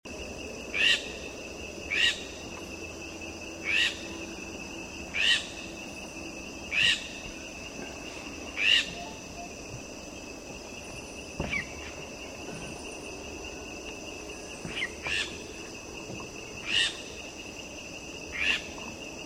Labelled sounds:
Blue-throated Roller (Eurystomus gularis)
- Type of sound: call
- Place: Kakum Nationalpark, Ghana
- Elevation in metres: 190
- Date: 2013-03-27 09:00